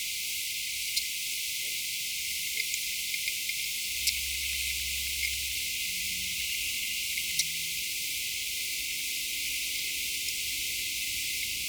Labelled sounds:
Speckled Bush-cricket (Leptophyes punctatissima)
- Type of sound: calling song
- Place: Khalkidhiki, Cholomon-Geb. Passhöhe d.Strasse, Greece
- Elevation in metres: 950
- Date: 1979-08-22